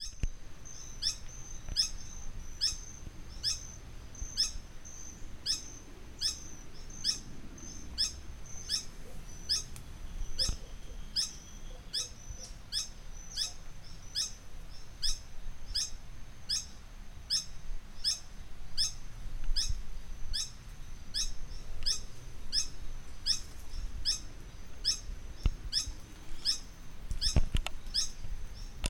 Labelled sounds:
Green Hermit (Phaethornis guy)
- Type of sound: Lek
- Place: Eco Hotel Los Lagos, Marsella, Risaralda, Colombia
- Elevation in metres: 1600
- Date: 2019-07-21 16:00